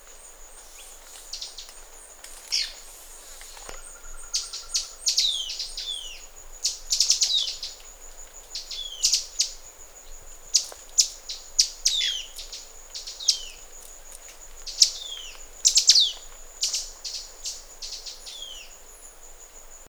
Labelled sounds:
Black-throated Antbird (Myrmophylax atrothorax)
- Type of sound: chamado